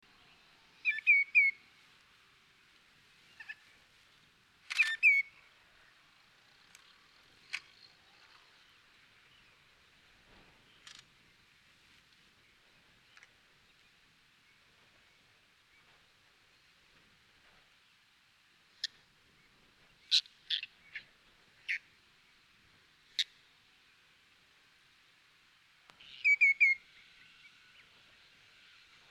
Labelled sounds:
White-winged Tern (Chlidonias leucopterus)
- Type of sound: call
- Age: adult
- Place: Farm, Fengxian, Shang Hai Shi, China
- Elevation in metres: 0
- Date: 2023-05-21 13:56